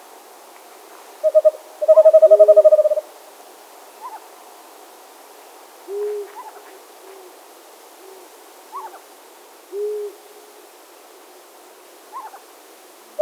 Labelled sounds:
Western Screech Owl (Megascops kennicottii)
- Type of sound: song
- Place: Roza Recreation area, Yakima Canyon, Kittitas County, Washington, United States
- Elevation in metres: 380
- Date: 2020-03-01 05:30
- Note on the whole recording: I would assume there's both a male and female in this recording, the female making the softer whinny type call, and when the bird does duet the song is higher. Habitat was a small woodland surrounded by scrub backing up to a large river